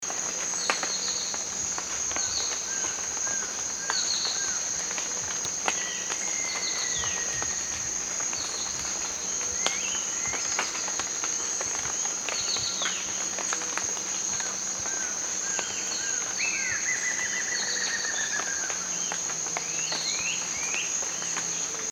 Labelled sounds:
Red-billed Pied Tanager (Lamprospiza melanoleuca)
- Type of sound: song
- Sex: male
- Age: adult
- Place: Parauapebas, Para, Brazil
- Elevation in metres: 440
- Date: 2020-03-11 07:00